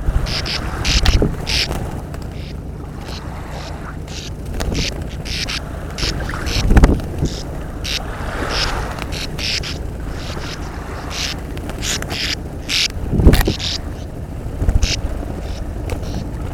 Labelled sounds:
Sand Martin (Riparia riparia)